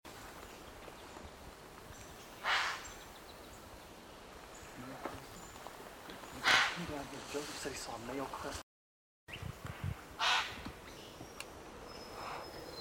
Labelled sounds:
Crested Satinbird (Cnemophilus macgregorii)
- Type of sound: call
- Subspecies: sanguineus
- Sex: male
- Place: "Ambua Lodge" area, Southern Highlands Province, Papua New Guinea
- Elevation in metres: 2740
- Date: 1996-08-11
- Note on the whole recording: Reference: NG4: 10:56-11:05